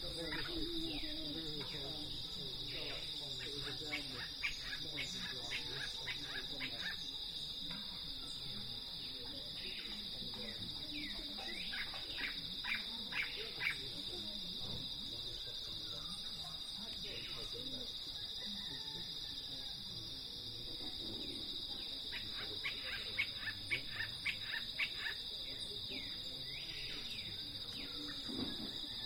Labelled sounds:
Jet Antbird (Cercomacra nigricans)